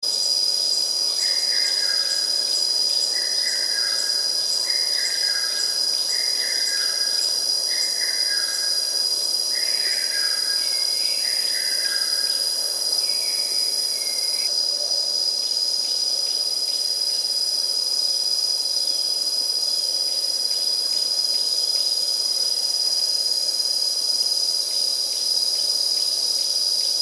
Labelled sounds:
Red-chested Cuckoo (Cuculus solitarius)
- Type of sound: call
- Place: Kurisa Moya, Tzaneen, Limpopo, South Africa
- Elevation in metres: 1500
- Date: 2019-01-15 08:30